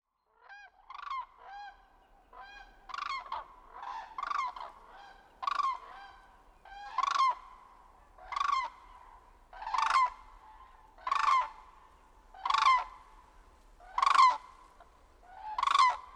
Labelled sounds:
Common Crane (Grus grus)
- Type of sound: call, flight call
- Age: adult
- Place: Vega de Toledo (near Polán), Toledo, Castilla-La Mancha, Spain
- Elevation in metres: 420
- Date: 2021-02-14 13:30
- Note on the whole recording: Group of cranes flying. Habitat: Castrejon reservoir and pasture of Oak